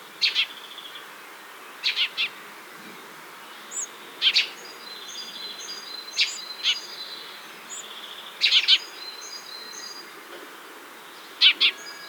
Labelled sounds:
Hawfinch (Coccothraustes coccothraustes)